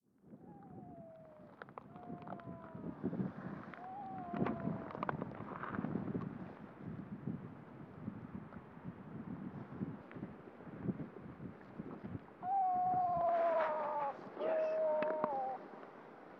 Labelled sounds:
Zino's Petrel (Pterodroma madeira)
- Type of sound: call, song
- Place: Pico do Arieiro, Madeira, Portugal
- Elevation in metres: 1400
- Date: 2012-07-27 00:30
- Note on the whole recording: This is a compilation of 13 different recordings made on the same day. If requested the individual recordings can be uploaded as well